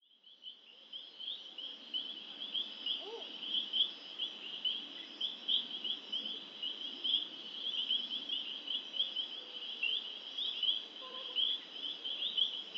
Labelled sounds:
Black-and-white Owl (Strix nigrolineata)
- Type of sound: call
- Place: Garduk Lodge, Guna Yala Comarca, Panama
- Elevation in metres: 420
- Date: 2018-06-23 20:00
- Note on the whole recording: Call? Subsong? Not sure what the proper term for this should be. Presumed Ciccaba nigrolineata, but with my lack of time in the area, I wouldn't be shocked to hear that this was C. virgata. iPhone 6 recorded from veranda down into edge of secondary growth and field growing plantains